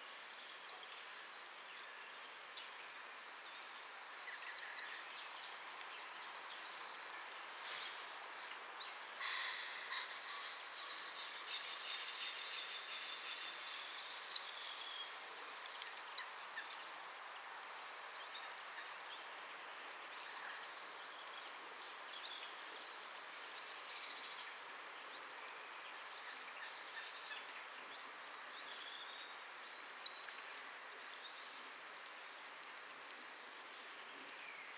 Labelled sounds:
Common Chiffchaff (Phylloscopus collybita)